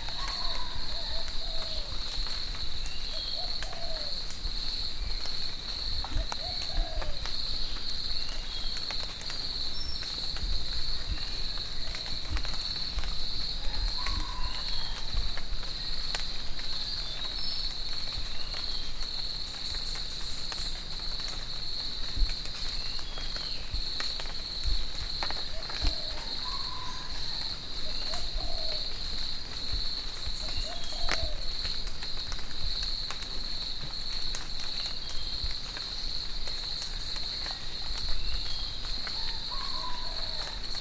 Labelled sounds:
Puff-throated Babbler (Pellorneum ruficeps)
- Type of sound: song
- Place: Small forest fragment near to the camp of Laos university, tropical forestry excursion 2018 Vientiane Prefecture, Laos
- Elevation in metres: 220
- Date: 2018-11-05 07:30
- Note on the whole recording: Same pair as XC464792